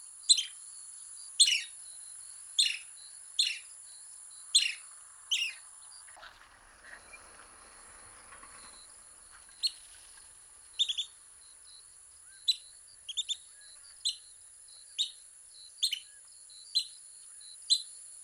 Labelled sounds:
Long-billed Dowitcher (Limnodromus scolopaceus)
- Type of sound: alarm call
- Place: Privanzas Los Mochis Ahome, Sinaloa, Mexico
- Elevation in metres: 10
- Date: 2019-08-03 08:00